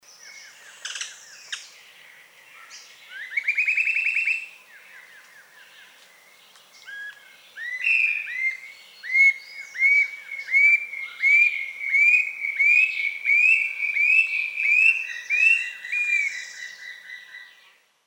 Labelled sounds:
Grey-hooded Attila (Attila rufus)
- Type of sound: call, song
- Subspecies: rufus
- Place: Cananeia, SP, Brazil
- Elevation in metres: 10
- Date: 2001-12-02 07:30
- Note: Ilha Comprida. Coastal forest on white sand. These are calls A and B in our DVD-ROM 'Birds of Brazil'. The three different vocalizations are those classified as ST3, ST2 and ST1 (song) in my article 'Vocal repertoires of the Attilas'